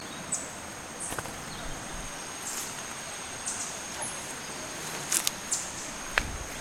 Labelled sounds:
Tawny-crested Tanager (Tachyphonus delatrii)
- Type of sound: call
- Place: La Chocoana, Guachalito, Nuquí, Chocó, Colombia
- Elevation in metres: 10
- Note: Scrub